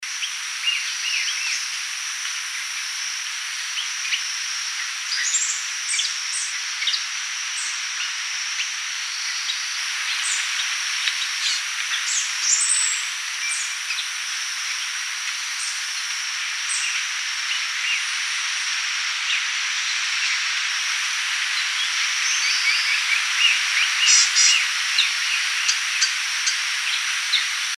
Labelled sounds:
Visayan Babbler (Sterrhoptilus nigrocapitatus)
- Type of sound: call
- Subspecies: nigrocapitatus
- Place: nr Milan waterfall, Taft, Samar NP, Eastern Visayas, Philippines
- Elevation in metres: 130
- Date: 2020-02-22 11:48
- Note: Calls at e.g. 3-4s